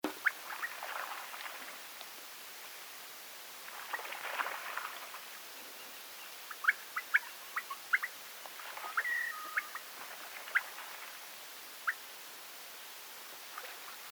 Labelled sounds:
Red-gartered Coot (Fulica armillata)
- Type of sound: call
- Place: Laguna La Ascension, Meseta Lago Buenos Aires, Santa Cruz, Argentina
- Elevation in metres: 1400
- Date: 2018-02-25 08:00
- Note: Group of about 8 birds chasing each other around in a high Patagonian lagoon, about 150ft away